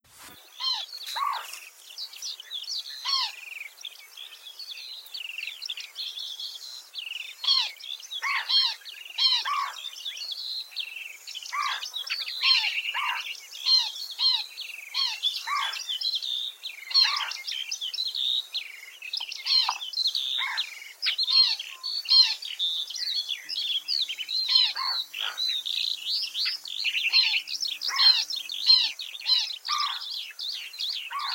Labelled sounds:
Australian Crake (Porzana fluminea)
- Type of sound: call
- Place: Tolderol, Alexandrina Council, South Australia, Australia
- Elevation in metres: 0
- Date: 2021-01-16 07:03